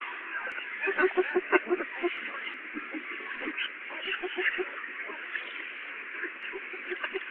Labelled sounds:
Eurasian Spoonbill (Platalea leucorodia)
- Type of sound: call
- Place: Comuna Maliuc, Județul Tulcea, Romania
- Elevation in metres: 0
- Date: 2014-05-07 15:30